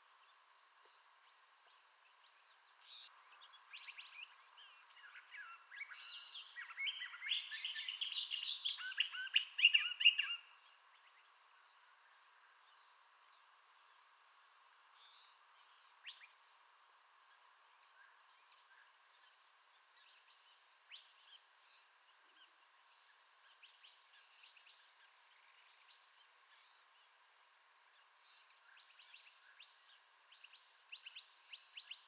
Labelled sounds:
Curve-billed Thrasher (Toxostoma curvirostre)